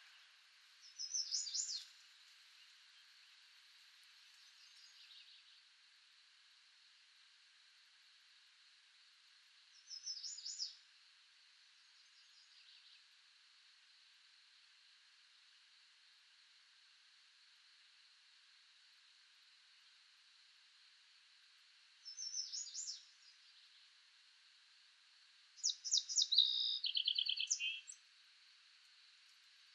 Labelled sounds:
Song Sparrow (Melospiza melodia)
- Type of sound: song